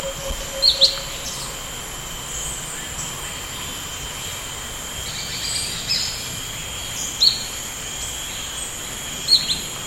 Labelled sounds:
Violet Cuckoo (Chrysococcyx xanthorhynchus)
- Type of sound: song
- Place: Panti Bird Sanctuary, Johor, Malaysia
- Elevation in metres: 30
- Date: 2014-07-20 09:30